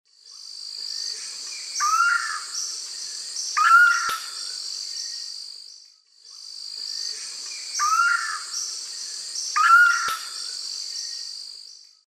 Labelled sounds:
Screaming Piha (Lipaugus vociferans)
- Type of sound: call
- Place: Sucumbíos: 'La Selva Jungle Lodge', n bank Río Napo, Ecuador
- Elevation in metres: 220